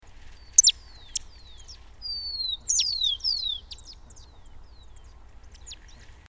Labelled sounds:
Grassland Yellow Finch (Sicalis luteola)
- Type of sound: flight call
- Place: Huacarpay lake and wetlands - Cusco, Peru
- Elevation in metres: 3080
- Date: 2011-03-21 09:00
- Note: calls from a single bird flying over